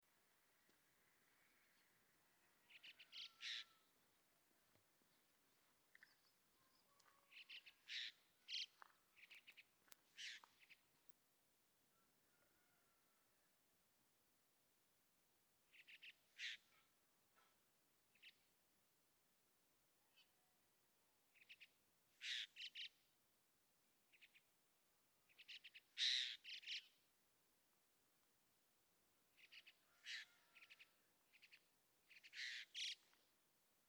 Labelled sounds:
White-cheeked Starling (Spodiopsar cineraceus)
- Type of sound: call
- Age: adult
- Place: 乌兰布统 Ulan Butong, Chifeng, Inner Mongolia, China
- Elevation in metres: 1500
- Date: 2023-08-05 06:05